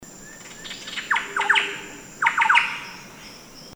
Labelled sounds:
Thrush-like Wren (Campylorhynchus turdinus)
- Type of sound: canto
- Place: Trilha do Rio Parauapebas - Carajás, Parauapebas-PA, Pará, Brazil
- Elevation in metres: 165
- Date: 2017-04-04 09:00